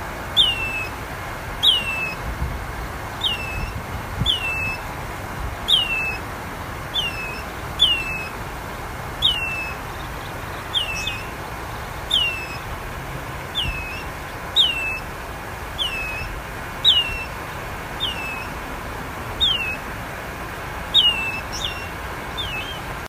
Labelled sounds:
Say's Phoebe (Sayornis saya)
- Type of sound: call